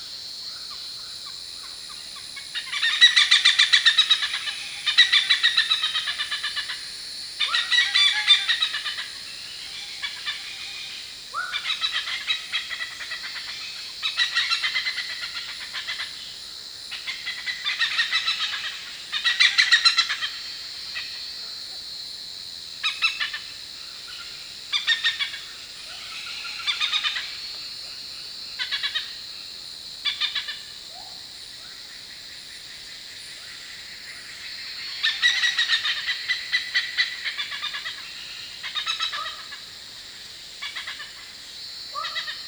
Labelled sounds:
Oriental Pied Hornbill (Anthracoceros albirostris)
- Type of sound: call